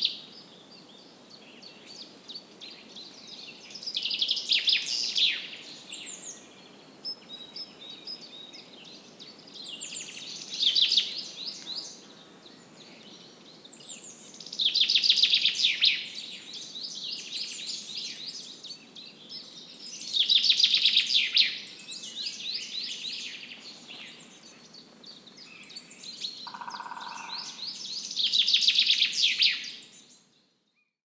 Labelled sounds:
Common Chaffinch (Fringilla coelebs)
- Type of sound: song